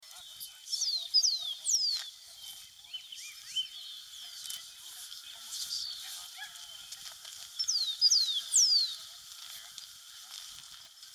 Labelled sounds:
Rufous-collared Sparrow (Zonotrichia capensis)
- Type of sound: song
- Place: Parque Nacional Volcan Baru, Boquete, Chiriqui, Panama
- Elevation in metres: 3400
- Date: 2014-03-03 09:00
- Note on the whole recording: Amplified recording. Regular quality